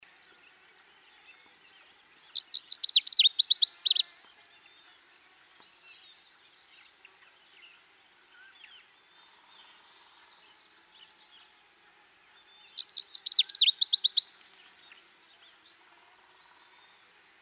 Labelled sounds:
Lazuli Bunting (Passerina amoena)
- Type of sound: song
- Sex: male
- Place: Antelope Valley, Sierra County, California, United States
- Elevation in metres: 1500
- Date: 2000-06-15 07:52
- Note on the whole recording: At top of tall, bare tree